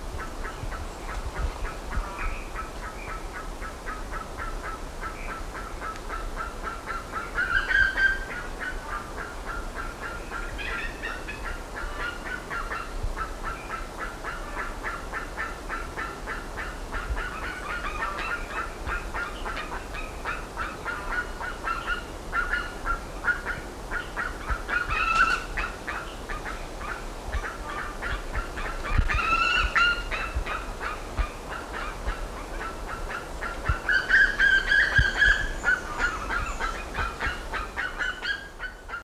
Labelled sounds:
Andean Guan (Penelope montagnii)
- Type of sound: call